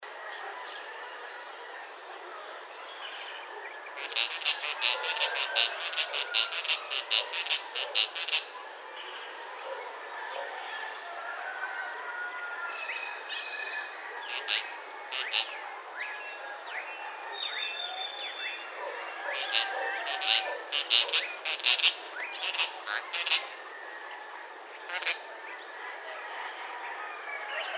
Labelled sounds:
Masked Tityra (Tityra semifasciata)
- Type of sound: call, dawn song, song
- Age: adult
- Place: La Paz, La Paz, Departamento de La Paz, Honduras
- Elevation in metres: 700
- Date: 2020-07-26 05:30
- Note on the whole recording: Grabaciones realizadas en el parque infantil de La Paz" con una grabadora Olympus LS-P4 y un micrófono Sennheiser ME66/K6 con un windshield Auray WSS-2012